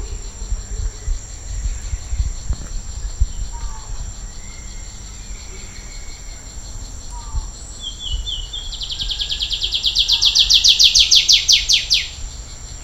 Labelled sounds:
Buff-rumped Warbler (Myiothlypis fulvicauda)
- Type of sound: song